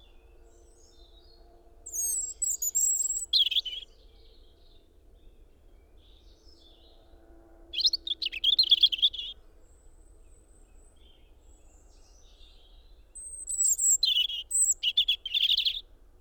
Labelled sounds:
European Robin (Erithacus rubecula)
- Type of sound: song